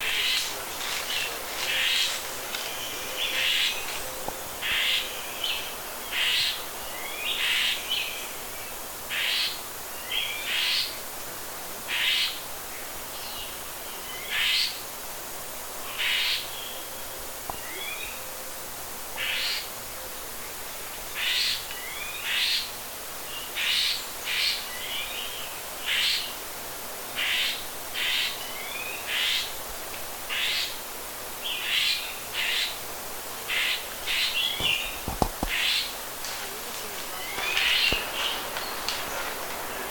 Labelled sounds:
White-breasted Thrasher (Ramphocinclus brachyurus)
- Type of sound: alarm call
- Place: Ravine la Chaloupe, near Des Barra, St. Lucia, St Lucia
- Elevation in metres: 220
- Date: 1994-04-23
- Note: Spontaneous call